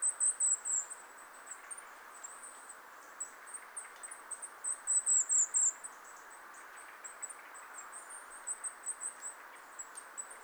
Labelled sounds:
Goldcrest (Regulus regulus)
- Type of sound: call